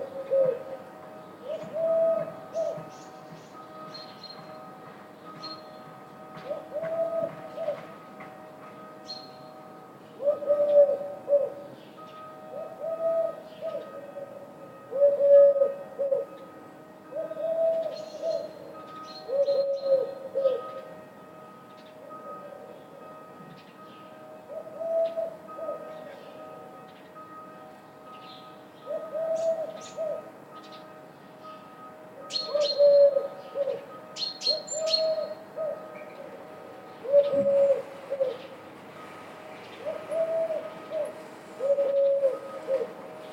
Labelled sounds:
Eurasian Collared Dove (Streptopelia decaocto)
- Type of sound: song